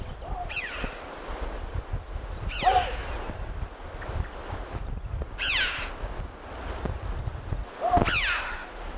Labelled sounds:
Red-billed Chough (Pyrrhocorax pyrrhocorax)
- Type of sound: call
- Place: Power Head, County Cork, Ireland
- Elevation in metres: 20
- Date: 2019-01-03 16:30
- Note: Two birds flying overhead at dusk